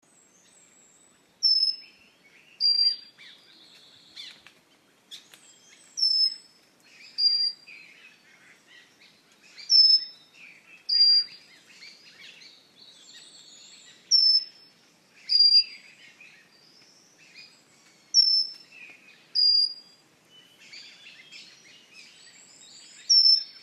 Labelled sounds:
Pygmy Cupwing (Pnoepyga pusilla)
- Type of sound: song
- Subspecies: annamensis
- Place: Mount Lang Bian, Lạc Dương, Lâm Đồng, Vietnam
- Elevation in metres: 2000
- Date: 2014-02-14 08:30